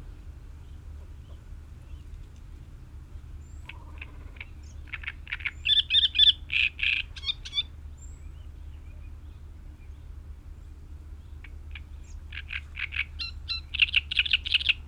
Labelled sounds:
Great Reed Warbler (Acrocephalus arundinaceus)
- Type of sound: song